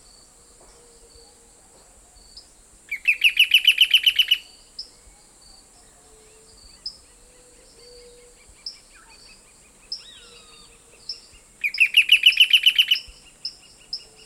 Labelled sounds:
Dusky Antbird (Cercomacroides tyrannina)
- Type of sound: song